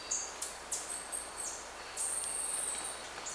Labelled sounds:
Multicolored Tanager (Chlorochrysa nitidissima)
- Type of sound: call
- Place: Parque Regional Barbas-Bremen, Filandia, Quindio. Sector Bremen-La Popa, Colombia
- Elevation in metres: 1800
- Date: 2007-11-30 14:00
- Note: Ref OHM10A 0524